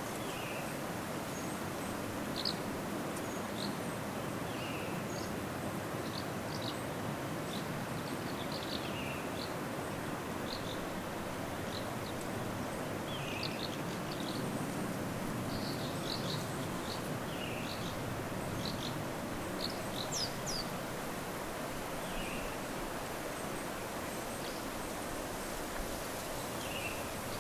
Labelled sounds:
Asian House Martin (Delichon dasypus)
- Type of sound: flight call